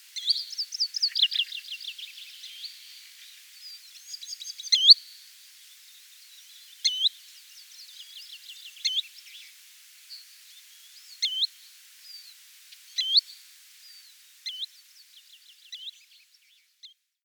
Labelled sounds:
Green Sandpiper (Tringa ochropus)